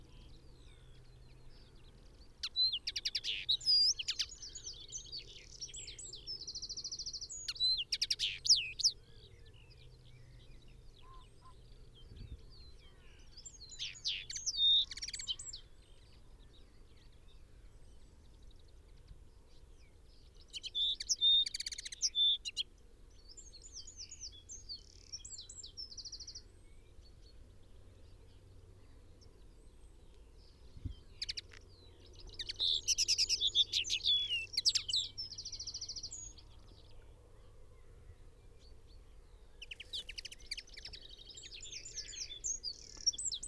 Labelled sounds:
Common Linnet (Linaria cannabina)
- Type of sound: flight call, song
- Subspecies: cannabina
- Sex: male
- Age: adult
- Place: Ryedale District (near West Lutton), North Yorkshire, England, United Kingdom
- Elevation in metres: 100
- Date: 2020-04-11 07:00
- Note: Linnet song ... dpa 4060s in parabolic to MixPre3 ... not filtered ... background noise